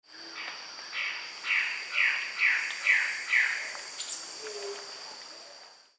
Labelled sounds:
Magnificent Bird-of-paradise (Diphyllodes magnificus)
- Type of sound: call
- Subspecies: chrysopterus
- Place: Usage headwaters, West Sepik Province, Papua New Guinea
- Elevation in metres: 1000
- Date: 2009-12-11 06:45